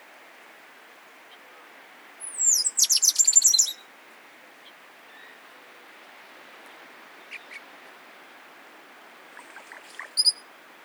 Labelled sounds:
Shiny Cowbird (Molothrus bonariensis)